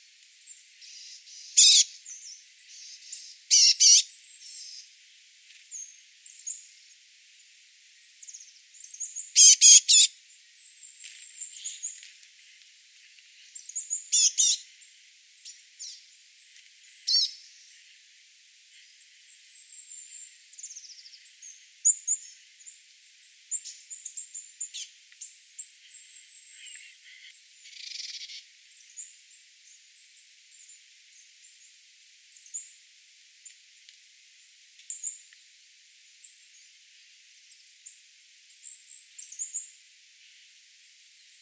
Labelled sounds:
Coal Tit (Periparus ater)